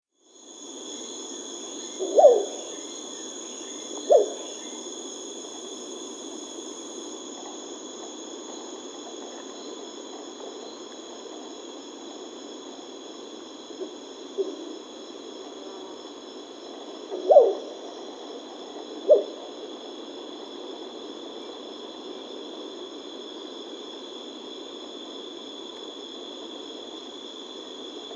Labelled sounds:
Mottled Owl (Strix virgata)
- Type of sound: song
- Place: Las Heliconias Lodge, Alajuela, Costa Rica
- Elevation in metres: 800
- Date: 2010-03-24 17:40